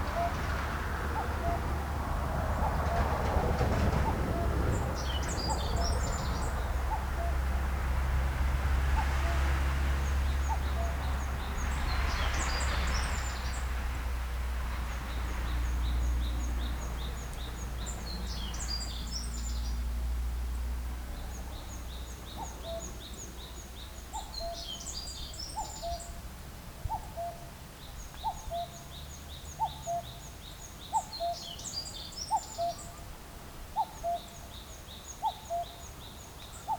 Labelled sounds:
Black-faced Bunting (Emberiza spodocephala)
- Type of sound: song